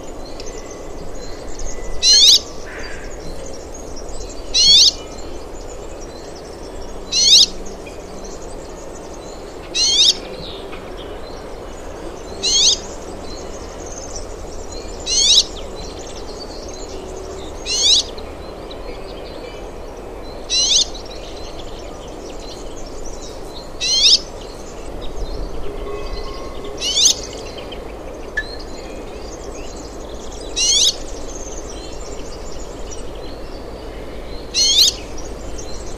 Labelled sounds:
Rock Sparrow (Petronia petronia)
- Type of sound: song